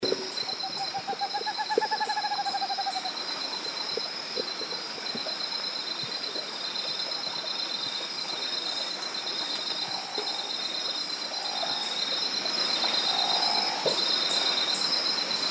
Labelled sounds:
Black-capped Screech Owl (Megascops atricapilla)
- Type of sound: song
- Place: Parque Estadual Intervales, SP, Brazil
- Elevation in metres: 850
- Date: 2011-02-13 05:30
- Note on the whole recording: First aggrevated response to playback, then 'natural' song. Bird was not seen very well; about 3m up in humid tropical forest with broken canopy. Based on the first song, which sounds very like that in ML113381 from Espirito Santo, I think this must be M. atricapilla, not M. sanctaecaterinae